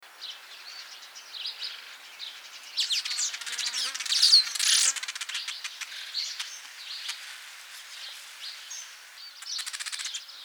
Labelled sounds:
Southern Masked Weaver (Ploceus velatus)
- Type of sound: call, song
- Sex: male
- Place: Onseepkans, Northern Cape, South Africa
- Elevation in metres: 380
- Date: 2019-10-26 09:14